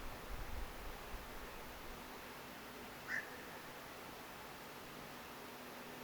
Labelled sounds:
Black-crowned Night Heron (Nycticorax nycticorax)
- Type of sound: nocturnal flight call
- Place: Valencia city, Comunidad Valenciana, Spain
- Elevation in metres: 10
- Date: 2020-05-26 22:34
- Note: Nocturnal recording in the city. Unedited